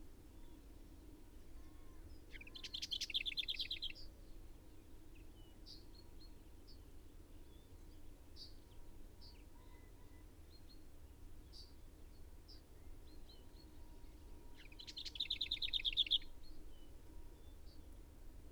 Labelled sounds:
Lesser Whitethroat (Curruca curruca)
- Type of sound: song